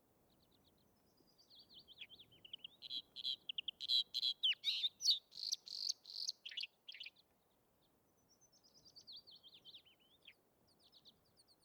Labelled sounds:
Bluethroat (Luscinia svecica)
- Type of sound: song